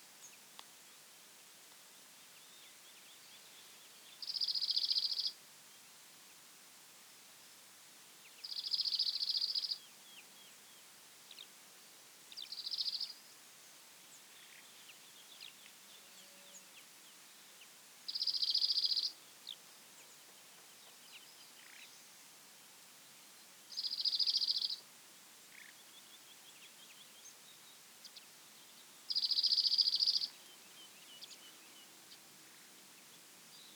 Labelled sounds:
Cirl Bunting (Emberiza cirlus)